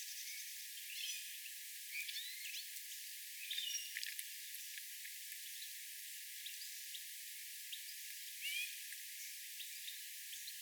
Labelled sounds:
European Goldfinch (Carduelis carduelis)